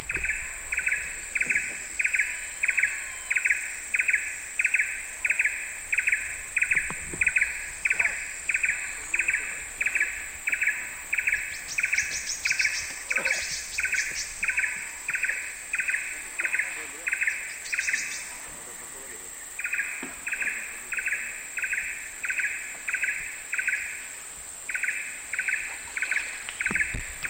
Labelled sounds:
Blue-eared Barbet (Psilopogon duvaucelii)
- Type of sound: song
- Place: Menanggol tributary, Lower Kinabatangan River, Sabah, Borneo, Malaysia
- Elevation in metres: 10
- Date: 2013-08-21 08:00